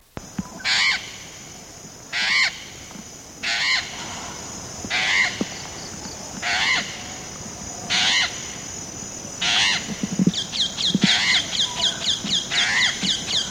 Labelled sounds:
Eclectus Parrot (Eclectus roratus)
- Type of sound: call
- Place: Halmahera; near Domato [Kali Batu Putih], Indonesia
- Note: Previously published on AVoCet as AV5087. Certainty: slightly less than 100%. ID determined by: not specifically indicated; recordist normally sees birds recorded and indicates if any question. GPS: estimate from Google Earth. Recorded July 28-29, 1987